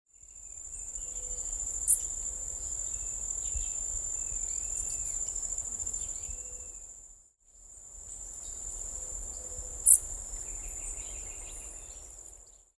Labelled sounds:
Yellow-tufted Dacnis (Dacnis egregia)
- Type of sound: call, calls
- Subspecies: aequatorialis
- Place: Esmeraldas: Playa de Oro, village and vicinity, Río Santiago, Ecuador
- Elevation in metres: 60
- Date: 1996-06-21